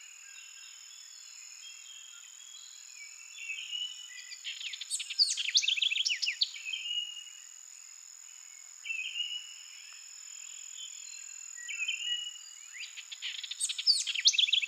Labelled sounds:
House Wren (Troglodytes aedon)
- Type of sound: song